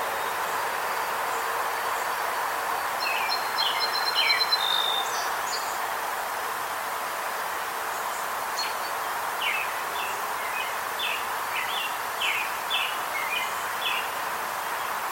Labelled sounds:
Song Sparrow (Melospiza melodia)
- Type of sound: song